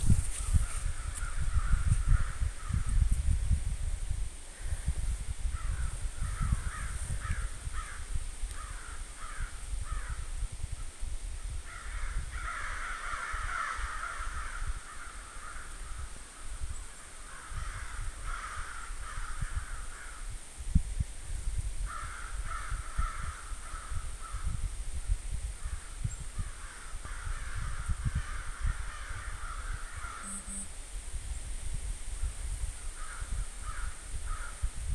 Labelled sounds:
American Crow (Corvus brachyrhynchos)
- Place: Les Laurentides Regional County Municipality (near Val-David), Laurentides, Quebec, Canada
- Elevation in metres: 400
- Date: 2022-09-28 10:00